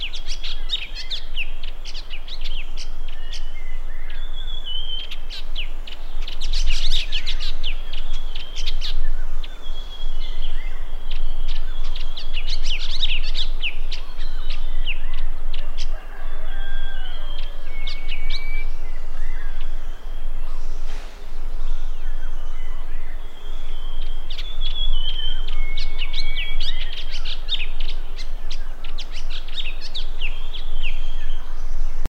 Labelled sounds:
Ashy Drongo (Dicrurus leucophaeus)
- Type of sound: song